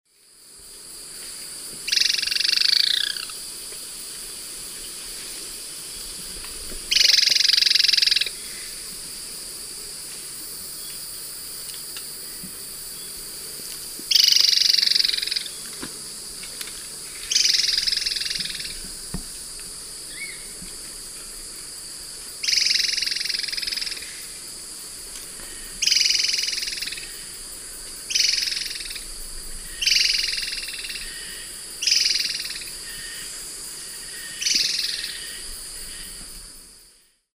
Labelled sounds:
Banded Antbird (Dichrozona cincta)
- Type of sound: alarm call
- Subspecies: stellata
- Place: Orellana: Right (s) bank Río Napo opposite 'La Selva Lodge' and 'Sacha Lodge', Ecuador
- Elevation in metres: 235